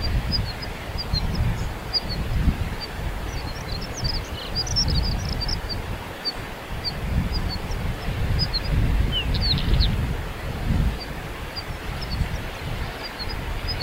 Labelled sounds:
Northern Wheatear (Oenanthe oenanthe)
- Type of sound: song